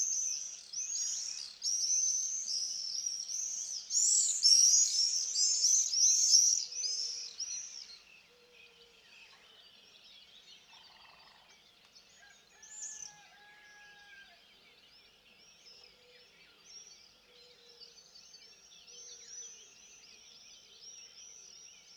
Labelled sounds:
Common Swift (Apus apus)
- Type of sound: flight call